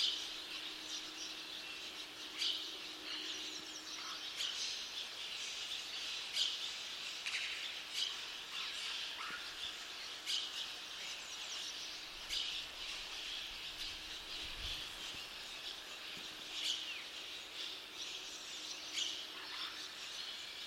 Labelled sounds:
American Cliff Swallow (Petrochelidon pyrrhonota)